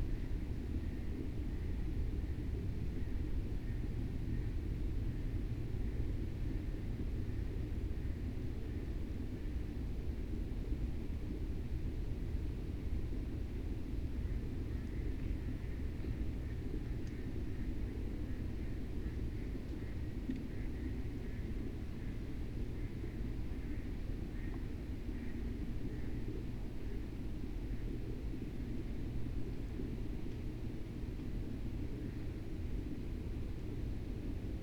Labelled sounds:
Tawny Owl (Strix aluco)
- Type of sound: song